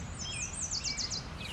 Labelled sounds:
American Yellow Warbler (Setophaga aestiva)
- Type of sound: song
- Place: Ontario, Holiday Beach Conservation Area, Canada
- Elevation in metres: 180
- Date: 2020-05-07 06:05